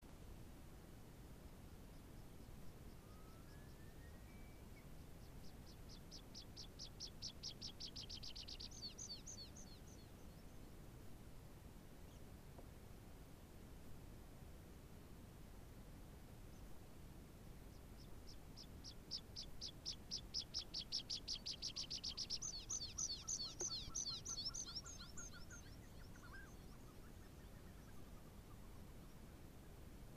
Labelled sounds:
Water Pipit (Anthus spinoletta)
- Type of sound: song
- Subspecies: coutellii
- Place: Stepantsminda (Kazbegi), Caucasius Mountains, Georgia
- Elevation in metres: 2800
- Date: 2013-05-07 07:30